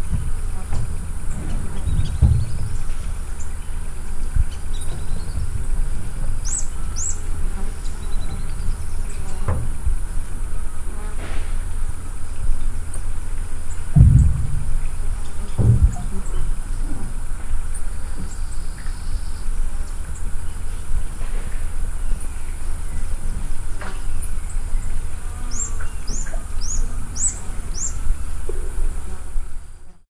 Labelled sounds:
Orange-fronted Plushcrown (Metopothrix aurantiaca)
- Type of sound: call